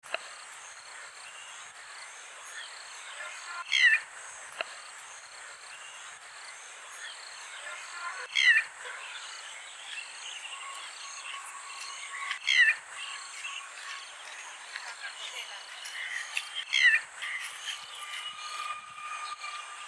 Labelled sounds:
Red-wattled Lapwing (Vanellus indicus)
- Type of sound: call
- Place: Mysuru, Mysuru, Karnataka, India
- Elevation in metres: 750
- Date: 2018-02-10 17:30